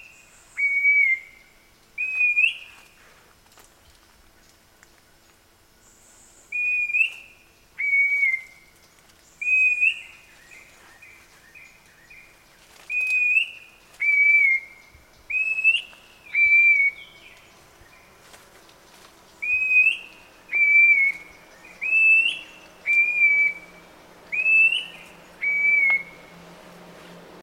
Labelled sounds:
Falcated Wren-Babbler (Ptilocichla falcata)
- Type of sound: song